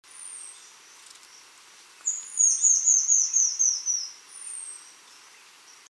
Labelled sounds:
Pin-tailed Manakin (Ilicura militaris)
- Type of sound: song
- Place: Boa Nova, BA - wet forest, Brazil
- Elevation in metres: 700
- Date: 2002-07-24 15:26